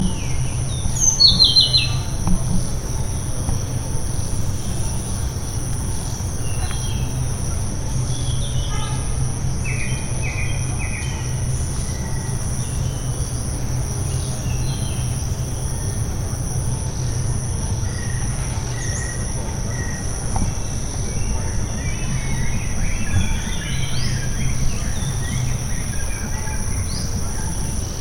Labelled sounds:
Hainan Blue Flycatcher (Cyornis hainanus)
- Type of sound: call
- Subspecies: hainanus
- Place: Angkor Wat, temple area, Siem Reap, Cambodia
- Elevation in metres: 65
- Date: 2018-11-23 07:06
- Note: A single glissando call (short motif with 4 descending syllabus after 1 second) in the very beginning just before the Hainan Blue Flycatcher’s song. After 9,5 second: Loud 2-syllabus motif repeted three times in succesion. After 21 second a complex fluty and twittering song. Many species in the background. Recorded inside the surrounding forest of the temple area. I desperatly need help with erverything here